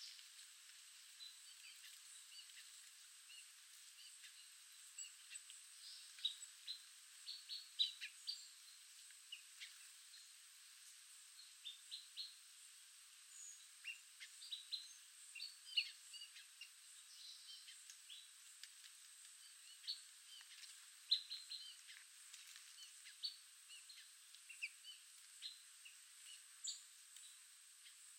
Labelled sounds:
Northern Tufted Flycatcher (Mitrephanes phaeocercus)
- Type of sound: call